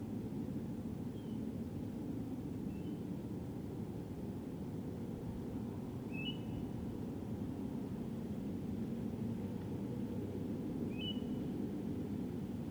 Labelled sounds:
European Golden Plover (Pluvialis apricaria)
- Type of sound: call, flight call, nocturnal flight call
- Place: Light Oaks, Stoke-on-Trent, England, United Kingdom
- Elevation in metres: 220
- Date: 2021-10-18 02:30
- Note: Originally a mystery recording